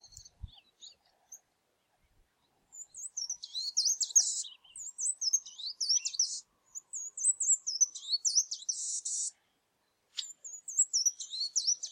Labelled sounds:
Fairy Flycatcher (Stenostira scita)
- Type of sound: song
- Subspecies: saturatior
- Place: Breede River DC, Cape Winelands, Western Cape, South Africa
- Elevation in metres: 440
- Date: 2017-04-22 10:17
- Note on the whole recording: Probably a male establishing a presence at the start of the breeding season